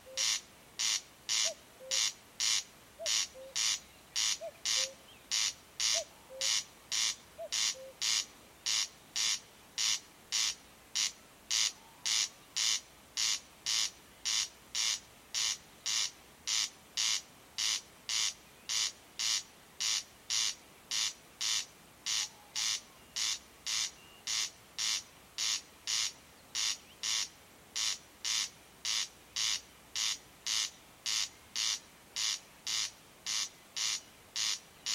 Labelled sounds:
Corn Crake (Crex crex)
- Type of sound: song